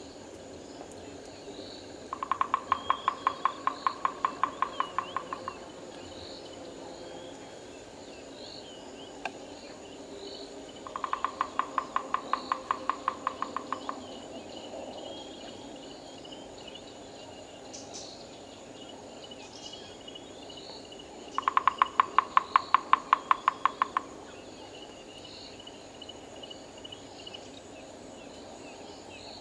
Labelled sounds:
Bearded Woodpecker (Chloropicus namaquus)
- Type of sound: drumming